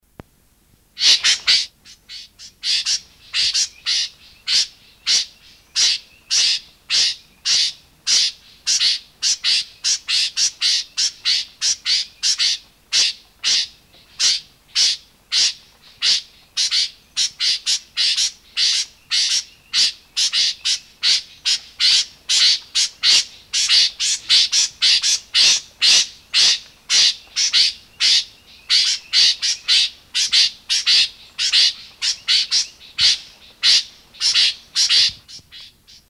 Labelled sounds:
Rufous Wren (Cinnycerthia unirufa)
- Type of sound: call
- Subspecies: unibrunnea
- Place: Entre La Romelia y El Planchon (PNN Munchique), Charguayaco, Vereda La Romelia, Mpio El Tambo, Cauca, Colombia
- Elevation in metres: 2300
- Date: 2000-09-29 12:41